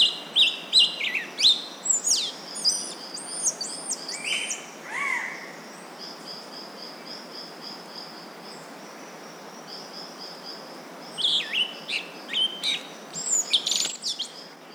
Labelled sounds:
Yellow-legged Thrush (Turdus flavipes)
- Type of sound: song